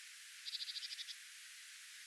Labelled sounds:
Great Tit (Parus major)
- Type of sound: call
- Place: Augsburg, Siebentischwald, Siebenbrunner Quellflur (north), Germany
- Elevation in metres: 500
- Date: 2012-12-06
- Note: "warning or? scolding call" -- In mixed forest by an open source vegetation - sound was trapped ...habi: '7.que-sou.west'